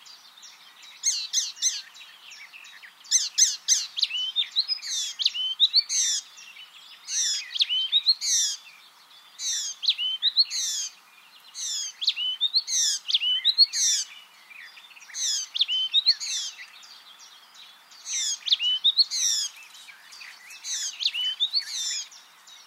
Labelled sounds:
Icterine Warbler (Hippolais icterina)
- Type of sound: Song